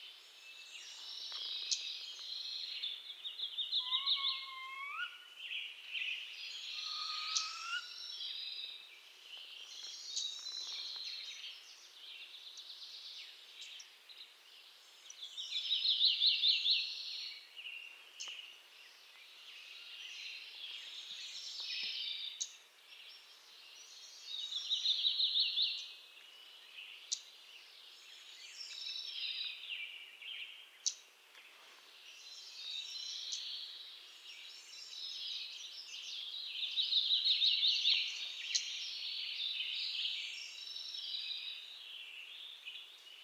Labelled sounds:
Painted Whitestart (Myioborus pictus)